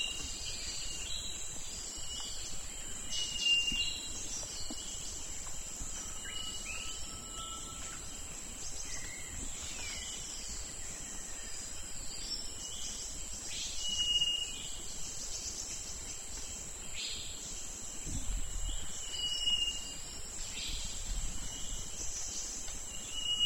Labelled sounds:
Rufous-winged Philentoma (Philentoma pyrhoptera)